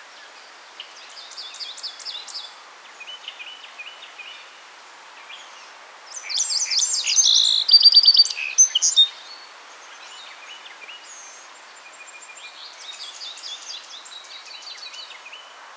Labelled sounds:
Song Sparrow (Melospiza melodia)
- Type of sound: song